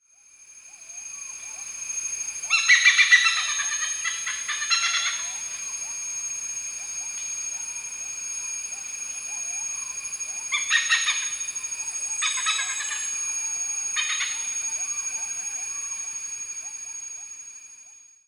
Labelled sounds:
Oriental Pied Hornbill (Anthracoceros albirostris)
- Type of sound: call
- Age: adult
- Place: Ulu Muda, Kedah (nr Earth Lodge), Malaysia
- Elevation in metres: 120
- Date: 2018-08-26 09:25